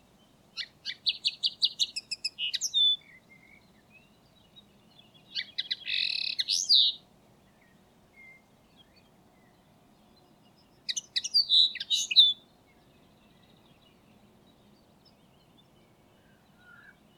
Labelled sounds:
Common Linnet (Linaria cannabina)
- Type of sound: song
- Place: Oder-Spree (near Spreenhagen), BrandenburgCalidris temminckii), Germany
- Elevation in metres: 40
- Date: 2020-05-03 07:34